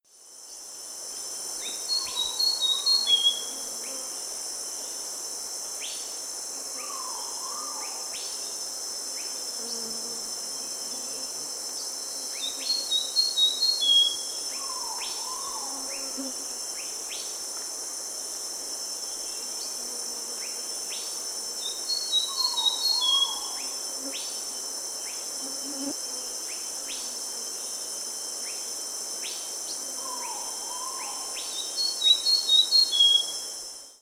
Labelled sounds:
Brown Fulvetta (Alcippe brunneicauda)
- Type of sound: song
- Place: Sarawak; Sri Aman Division, Batang Ai National Park, Lubang Baya field station, Malaysia
- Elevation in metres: 150
- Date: 2017-10-03 09:00
- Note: midstory of primary forest Field Number: SWK2017 JRS 121